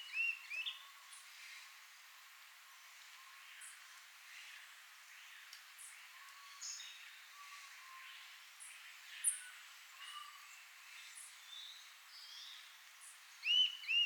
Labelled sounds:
Yungas Tyrannulet (Phyllomyias weedeni)